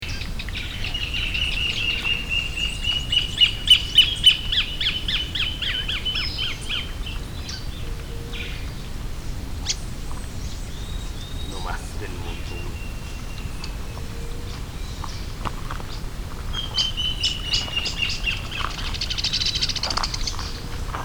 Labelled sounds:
Pacific Hornero (Furnarius cinnamomeus)
- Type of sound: song
- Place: Peru Bosque de Pómac, north of Chiclayo, Lambayeque, Peru
- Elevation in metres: 200
- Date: 2008-08-01 7:30